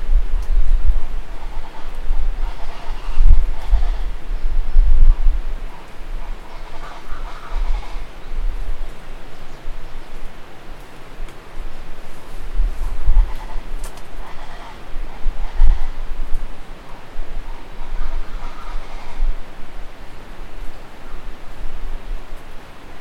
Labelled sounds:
Colombian Chachalaca (Ortalis columbiana)
- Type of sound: song